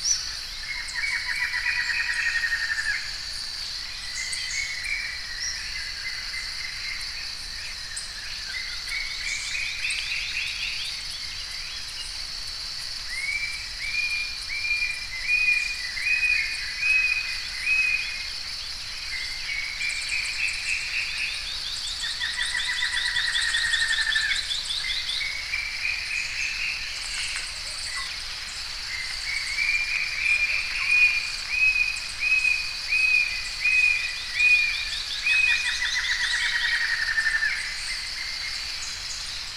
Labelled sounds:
Coppery-chested Jacamar (Galbula pastazae)
- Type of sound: song